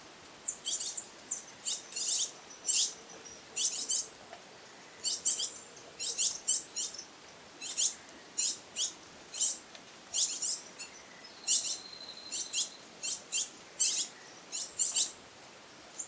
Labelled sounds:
Green-headed Tanager (Tangara seledon)
- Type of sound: song
- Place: Tapiraí, São Paulo, Brazil
- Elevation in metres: 750
- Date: 2021-07-03 06:42